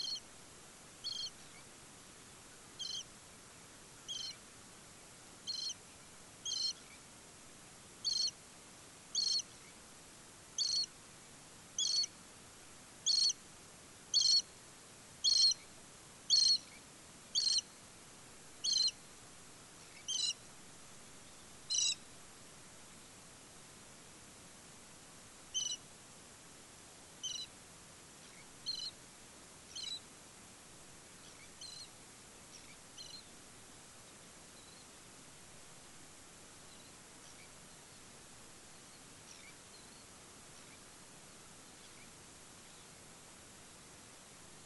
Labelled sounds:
Sandwich Tern (Thalasseus sandvicensis)
- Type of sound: nocturnal flight call